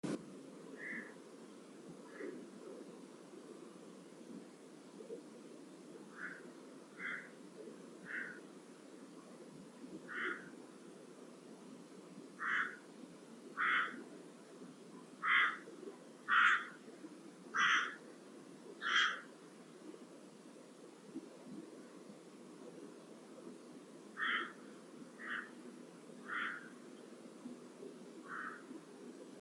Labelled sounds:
Carrion Crow (Corvus corone)
- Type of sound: call
- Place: Augsburg, Siebenbrunn-Süd north, Germany
- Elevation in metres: 500
- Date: 2017-10-13 08:30